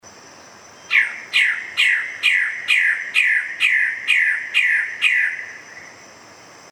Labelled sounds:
Magnificent Bird-of-paradise (Diphyllodes magnificus)
- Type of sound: song
- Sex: male
- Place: Arfak Mountains, Vogelkop, Papua, Indonesia
- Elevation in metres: 300
- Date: 2009-07-10 09:00